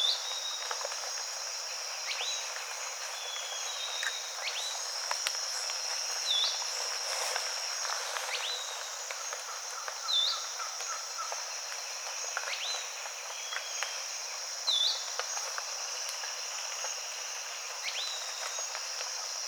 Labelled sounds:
Amazonian Scrub Flycatcher (Sublegatus obscurior)